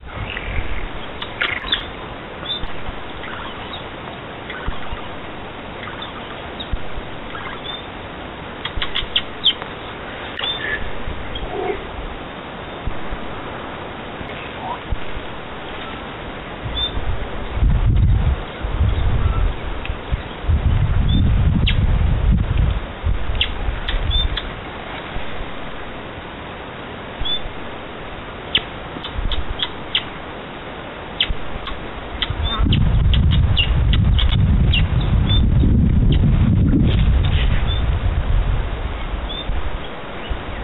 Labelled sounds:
Buffy Hummingbird (Leucippus fallax)
- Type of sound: song
- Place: Parque Nacional Cerro Saroche, Lara, Venezuela
- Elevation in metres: 800
- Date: 2019-03-04 14:30
- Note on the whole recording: El colibrí cantó aproximadamente a 2 mts de distancia respecto a mí. Es un ave muy tranquila y posee un canto muy tenue. Usando el software Audacity, tuve que aplicar limitador a -6db, luego un filtro para atenuar ruido del viento con un HPF (filtro pasa alto) usando frecuencia de corte de 150 Hz y finalmente incrementé el volumen. También recorté algunos intervalos entre vocalizaciones debido al excesivo ruido